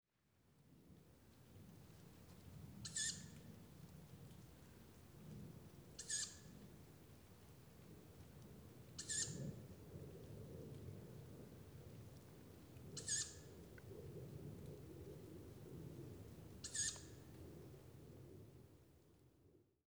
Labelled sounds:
Tawny Owl (Strix aluco)
- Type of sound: begging call
- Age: juvenile
- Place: Naturpark Stromberg-Heuchelberg, Baden-Württemberg, Germany
- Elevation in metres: 300
- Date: 2023-05-18 22:28
- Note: Begging call of fledgling in deciduous forest